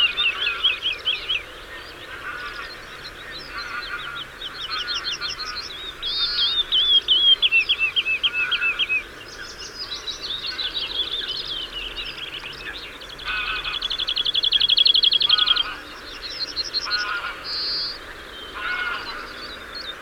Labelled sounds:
Woodlark (Lullula arborea)
- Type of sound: song